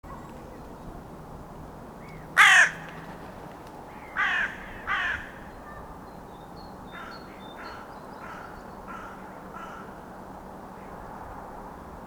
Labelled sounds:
Hooded Crow (Corvus cornix)
- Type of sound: call
- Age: adult
- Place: Cheboksary, Gorod Cheboksary, Chuvashia, Russian Federation
- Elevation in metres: 150
- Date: 2020-04-19 12:00